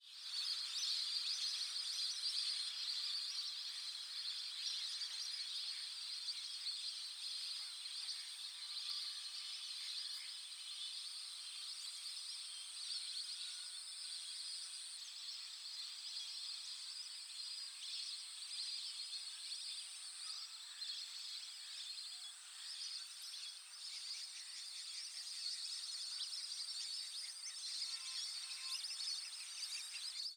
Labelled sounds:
Lesser Whistling Duck (Dendrocygna javanica)
- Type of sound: flight call
- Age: adult
- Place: Ograbraj (near Hobdipur RV), Andaman and Nicobar Islands, India
- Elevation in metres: 0
- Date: 2022-12-14 14:00